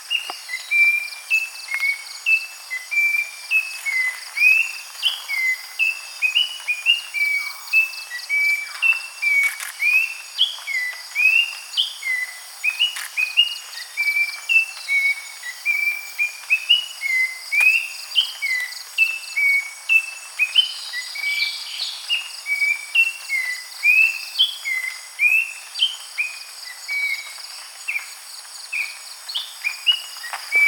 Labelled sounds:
Grey-breasted Babbler (Malacopteron albogulare)
- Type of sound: song
- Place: Johor (near Mersing), Johor, Malaysia
- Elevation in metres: 50
- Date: 2019-09-22 07:45
- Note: Same individual as recording from same location same date few minutes apart EDITED 17 NOV 2020: LOCATION MISTAKENLY STATED AS DANUM VALEY, SABAH PRIOR TO THIS EDIT